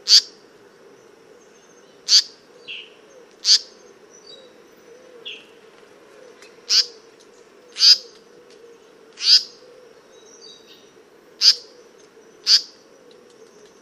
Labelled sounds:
Melanesian Flycatcher (Myiagra caledonica)
- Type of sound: call